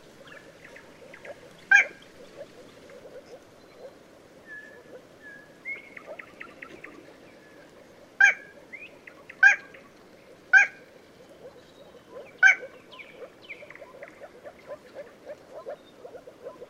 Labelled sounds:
Little Crake (Zapornia parva)
- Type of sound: song